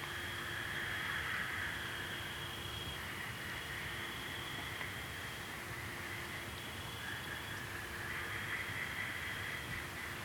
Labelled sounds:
Sickle-winged Guan (Chamaepetes goudotii)
- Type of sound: call